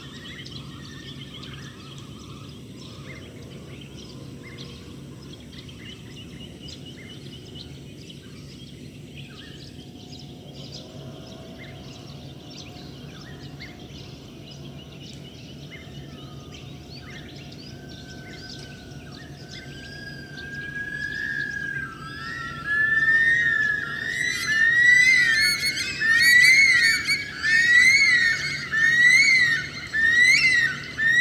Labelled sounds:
Bush Stone-curlew (Burhinus grallarius)
- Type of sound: call